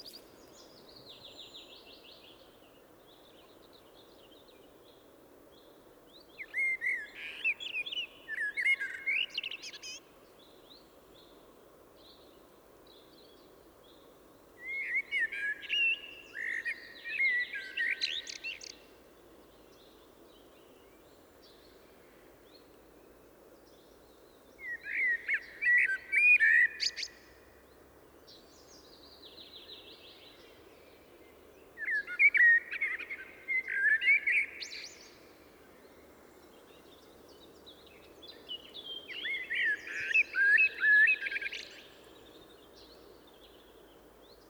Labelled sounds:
Common Blackbird (Turdus merula)
- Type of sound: song